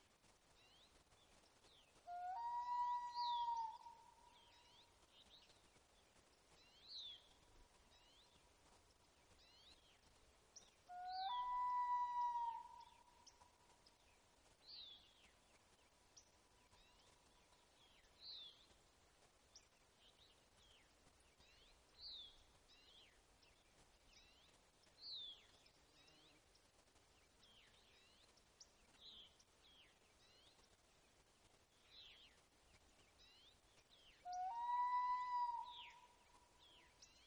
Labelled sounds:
Common Loon (Gavia immer)
- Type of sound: call